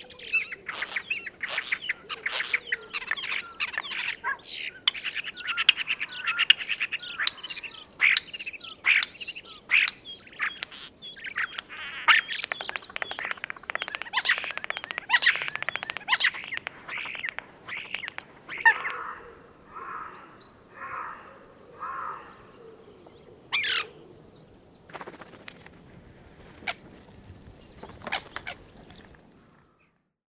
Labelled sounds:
Common Starling (Sturnus vulgaris)
- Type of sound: song